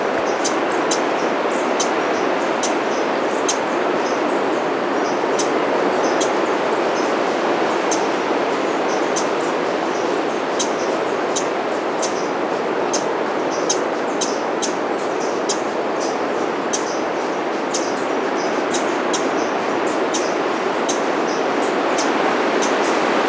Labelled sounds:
Wilson's Warbler (Cardellina pusilla)
- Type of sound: call
- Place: Reserva Curi-Cancha, Monteverde, Puntarenas, Costa Rica
- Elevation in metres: 1500
- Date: 2024-02-13 07:00